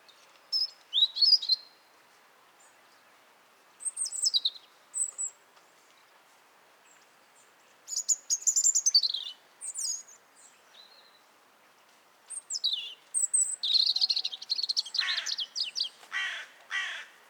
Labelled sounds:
European Robin (Erithacus rubecula)
- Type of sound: song
- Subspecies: rubecula
- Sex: male
- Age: adult
- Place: Garden of the botanical school (near Paris), Arrondissement de Paris, Île-de-France, France
- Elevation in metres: 40
- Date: 2019-12-07 14:00
- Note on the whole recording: Autumn song, bird singing from the top of a holly tree in a public park. Background noises: emergency sirens, passers-by Distance: >5m Equipment: Tascam DR-100mkIII + Sennheiser ME66/K6 + Rycote Super Softie Edits: -6dB high-pass filter at 2000Hz